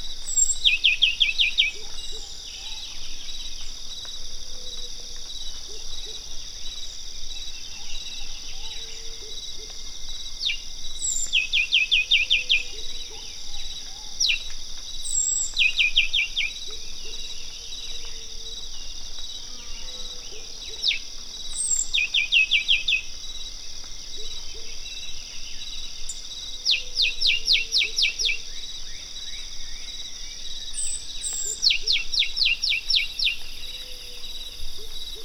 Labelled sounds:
Green-backed Sparrow (Arremonops chloronotus)
- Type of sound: song